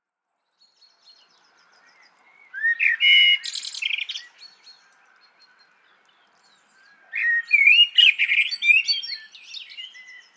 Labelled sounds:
Common Blackbird (Turdus merula)
- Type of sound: song
- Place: Tiptree, Essex, England, United Kingdom
- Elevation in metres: 30
- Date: 2016-03-30 18:00